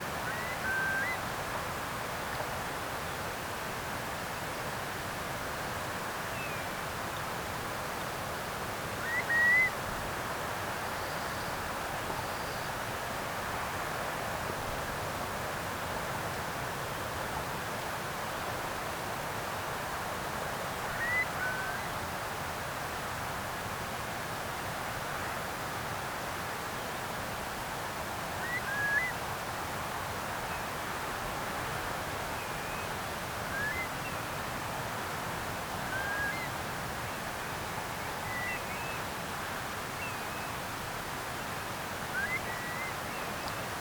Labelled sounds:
Eurasian Curlew (Numenius arquata)
- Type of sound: call
- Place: Cabanas de Tavira (near Cabanas), Tavira, Faro, Portugal
- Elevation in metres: 0
- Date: 2019-03-29 11:04
- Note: Zoom H1n - BOYA BY-MM1 Gravação feita no sapal da ria formosa na foz da ribeira do almargem - Tavira. / Recording made in the marsh of the ria formosa at the mouth of the river of almargem - Tavira